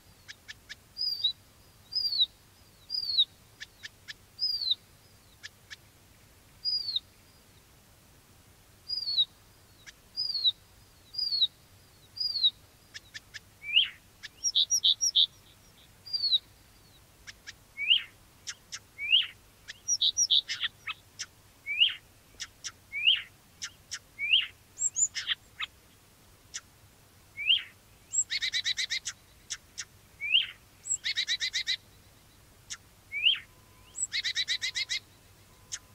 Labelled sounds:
Blyth's Reed Warbler (Acrocephalus dumetorum)